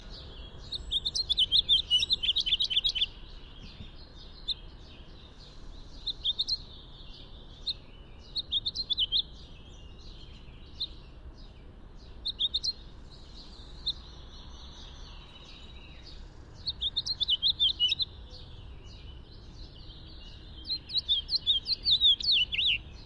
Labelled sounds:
House Finch (Haemorhous mexicanus)
- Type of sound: song
- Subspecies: centralis
- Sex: male
- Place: Mx, Distrito Federal, Lomas de Bezares, Calle Colina, Mexico
- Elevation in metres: 2400
- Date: 2016-03-13 06:30